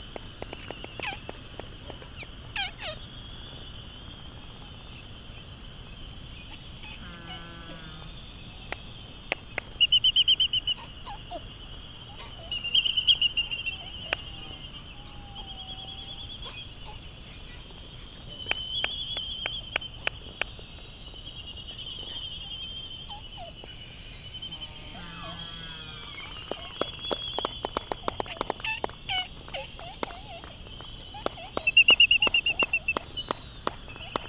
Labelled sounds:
Laysan Albatross (Phoebastria immutabilis)